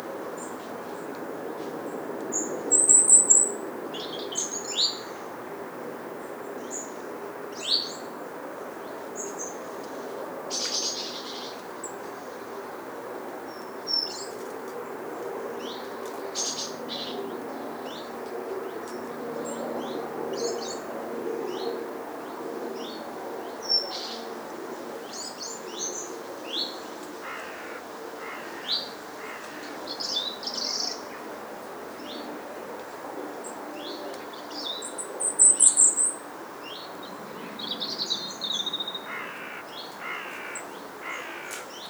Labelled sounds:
Goldcrest (Regulus regulus)
- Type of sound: call, subsong
- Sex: male
- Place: Papercourt Water Meadows, Surrey, England, United Kingdom
- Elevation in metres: 20
- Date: 2022-09-17 08:30
- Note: Edited in Audacity. Trimmed/high-pass-filter/normalised -3 decibels subject seen and was foraging with tit party in conifer tree